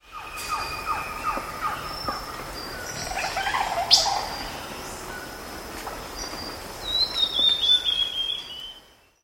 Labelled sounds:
Green Oropendola (Psarocolius viridis)
- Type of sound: song
- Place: La Escalera, Bolívar, Venezuela
- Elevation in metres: 1400
- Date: 2009-12-12 00:00